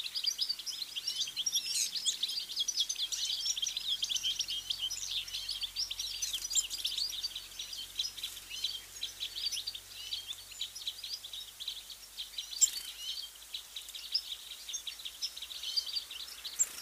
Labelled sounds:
European Goldfinch (Carduelis carduelis)